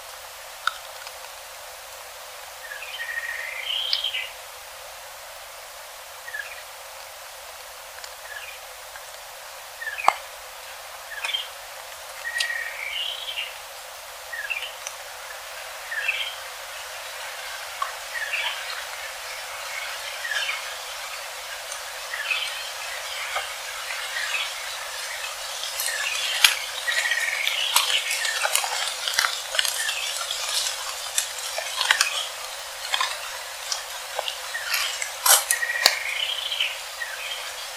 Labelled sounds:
Rusty-winged Antwren (Herpsilochmus frater)